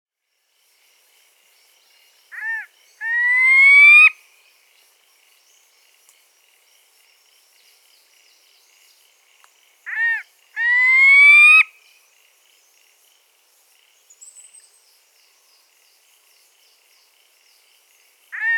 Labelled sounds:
Brown Quail (Synoicus ypsilophorus)
- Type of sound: song
- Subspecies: ypsilophorus
- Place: Lune River, Huon Valley Council, Tasmania, Australia
- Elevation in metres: 50
- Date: 2020-11-18 08:00